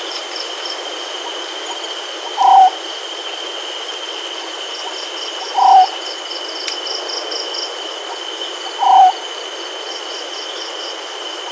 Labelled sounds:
Oriental Scops Owl (Otus sunia)
- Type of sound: song